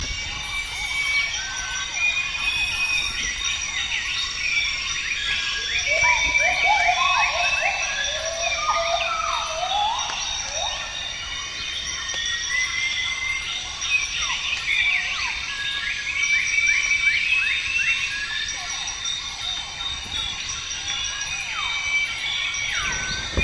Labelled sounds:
Large Green Pigeon (Treron capellei)
- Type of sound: song
- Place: Sumay, Tebo Regency, Jambi, Indonesia
- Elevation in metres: 110
- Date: 2015-06-19 05:52